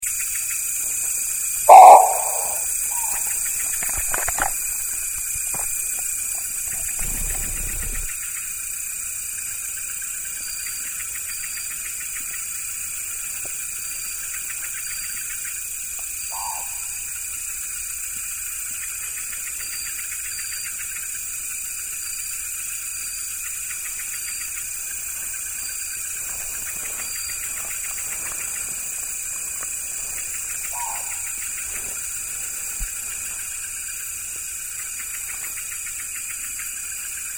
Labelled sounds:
Moluccan Scops Owl (Otus magicus)
- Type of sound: call, song
- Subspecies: leucospilus
- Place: Foli, Halmahera, Indonesia
- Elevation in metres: 150
- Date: 2011-08-21 19:00